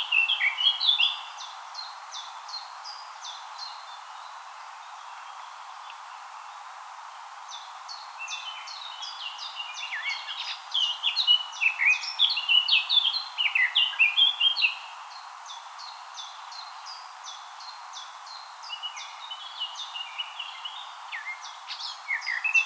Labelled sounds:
Eurasian Blackcap (Sylvia atricapilla)
- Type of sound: song